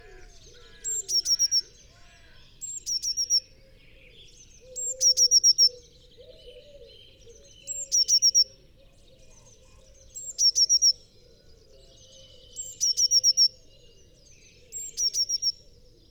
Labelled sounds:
Eurasian Blue Tit (Cyanistes caeruleus)
- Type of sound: song
- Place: Ryedale District (near Helperthorpe), North Yorkshire, England, United Kingdom
- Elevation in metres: 80
- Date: 2016-05-03 05:18